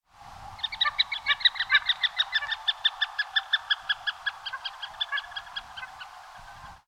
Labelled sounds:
Slender-billed Miner (Geositta tenuirostris)
- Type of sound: song
- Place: Lampa area, Puno, Peru
- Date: 2009-08-03 10:00
- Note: ID certainty 100%. (Archiv. tape 548 side A track 2 seq. A)